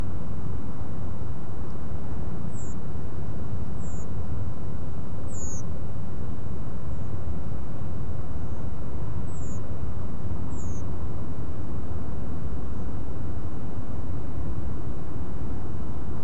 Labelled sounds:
Redwing (Turdus iliacus)
- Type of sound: nocturnal flight call
- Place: Tory Island, County Donegal, County Donegal, Ireland
- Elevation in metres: 10
- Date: 2021-10-22 03:00